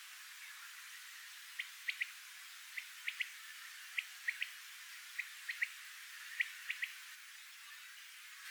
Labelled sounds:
Common Quail (Coturnix coturnix)
- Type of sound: call, nocturnal flight call
- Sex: male
- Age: adult
- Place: Tombeek Kerkstraat (near Overijse), Vlaams-Brabant, Vlaanderen, Belgium
- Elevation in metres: 50
- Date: 2021-05-21 01:00